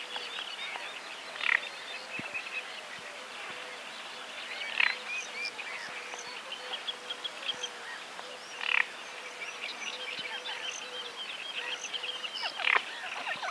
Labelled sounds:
Great Reed Warbler (Acrocephalus arundinaceus)
- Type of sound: subsong
- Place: Etang de Capestang (near Montels), Hérault, Occitanie, France
- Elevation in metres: 0
- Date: 2022-05-17 18:30